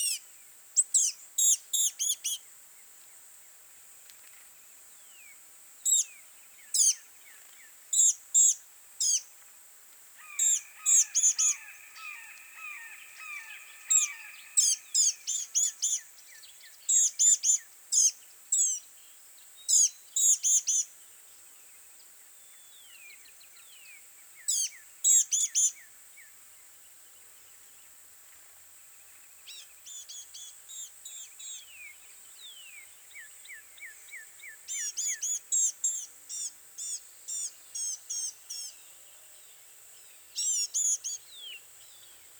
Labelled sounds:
Blue-grey Gnatcatcher (Polioptila caerulea)